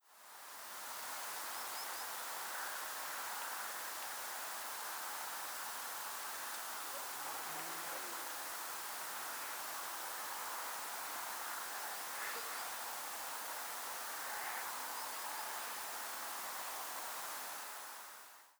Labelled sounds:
Common Sandpiper (Actitis hypoleucos)
- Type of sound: nocturnal flight call
- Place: Tartu, Tartu City, Tartu maakond, Estonia
- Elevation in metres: 70
- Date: 2020-07-25 22:30
- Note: Poor recording for documentation